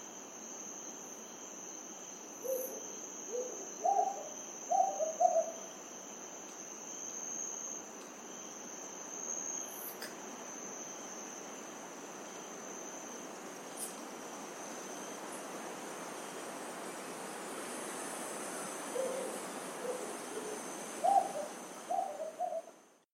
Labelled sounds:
African Wood Owl (Strix woodfordii)
- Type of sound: call